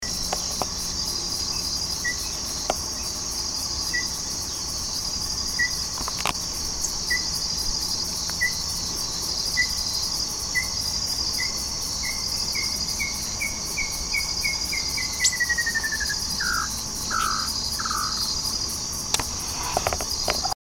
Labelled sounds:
Small-billed Tinamou (Crypturellus parvirostris)
- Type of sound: song
- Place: Parque Nacional da Serra da Canastra (near São Roque de Minas), São Roque de Minas, Minas Gerais, Brazil
- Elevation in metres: 800
- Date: 2010-02-19 09:30